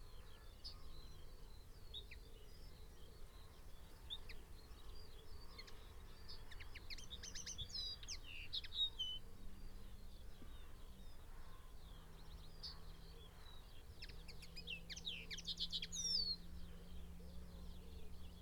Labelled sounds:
Common Linnet (Linaria cannabina)